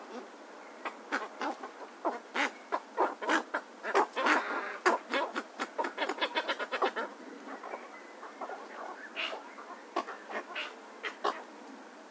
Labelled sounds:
Western Cattle Egret (Bubulcus ibis)
- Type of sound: call
- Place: La Puebla del Río, Sevilla, Andalucía, Spain
- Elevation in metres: 10
- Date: 2016-02-07 19:00
- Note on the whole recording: It is a nocturnal roosting site next to the river. They start gathering in the late afternoon. When it was getting darker, night herons started to appear making also vocalizations. I don't know if they were already roosting here or if they came flying from another place